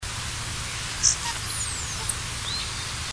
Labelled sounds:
Calliope Hummingbird (Selasphorus calliope)
- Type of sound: display dive
- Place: McKinney Rd, Oliver, British Columbia, Canada
- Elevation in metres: 750
- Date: 2012-05-26 07:00